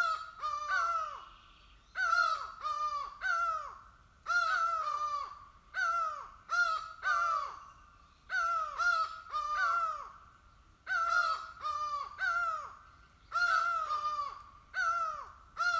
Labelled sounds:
Laughing Falcon (Herpetotheres cachinnans)
- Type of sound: duet